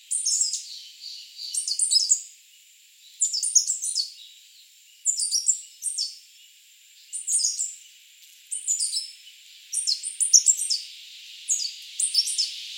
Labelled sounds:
Bicolored Conebill (Conirostrum bicolor)
- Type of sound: call
- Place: Isla Salamanca NNP, Sitionuevo, Magdalena, Colombia
- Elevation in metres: 0
- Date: 2016-12-10 08:30